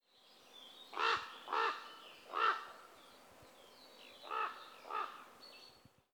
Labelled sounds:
Northern Raven (Corvus corax)
- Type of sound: call
- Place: Gmina Żnin, żniński, Kujawsko-Pomorskie, Poland
- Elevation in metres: 110
- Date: 2020-05-27 12:00
- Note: Forest edge, arable fields